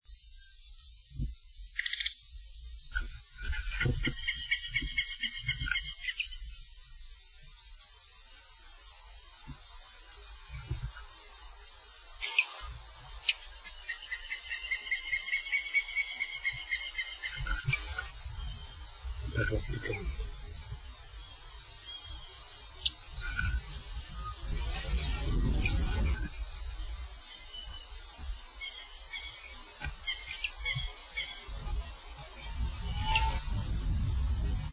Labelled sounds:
Screaming Cowbird (Molothrus rufoaxillaris)
- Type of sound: song
- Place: Fazenda Baixo da Lasca, Francisco Sá, Minas Gerais, Brazil
- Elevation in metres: 650
- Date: 2001-07-14 18:00